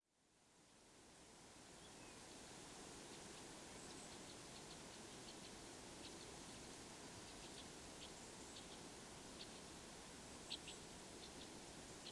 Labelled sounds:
Two-barred Crossbill (Loxia leucoptera)
- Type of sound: call, flight call
- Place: Robertsfors Ö, Robertsfors Municipality, Västerbottens län, Sweden
- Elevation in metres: 0
- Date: 2023-08-23 06:00
- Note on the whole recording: Calls from passage migrant or locally moving bird in flight, chet and trumpet calls